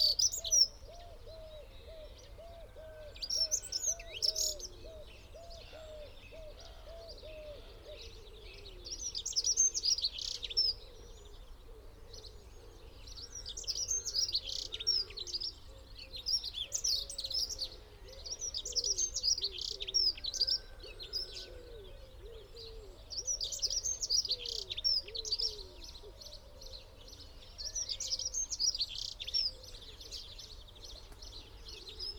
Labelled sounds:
Dunnock (Prunella modularis)
- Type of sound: song